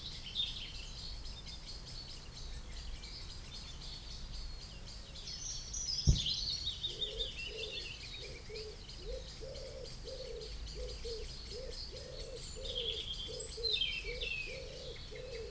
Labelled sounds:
Willow Warbler (Phylloscopus trochilus)